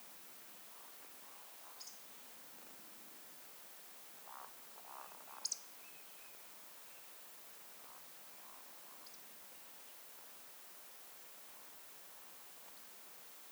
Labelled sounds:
Eurasian Woodcock (Scolopax rusticola)
- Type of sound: song
- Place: Arrondissement de Pontarlier (near Chaux-Neuve), Doubs, Bourgogne-Franche-Comté, France
- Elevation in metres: 1200
- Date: 2024-04-12 20:30